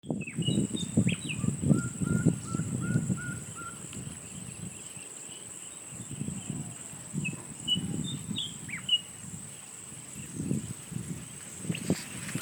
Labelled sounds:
Willie Wagtail (Rhipidura leucophrys)
- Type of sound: song
- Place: Aimas, Sorong Regency, West Papua, Indonesia
- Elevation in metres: 10
- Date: 2023-08-14 17:30
- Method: in the hand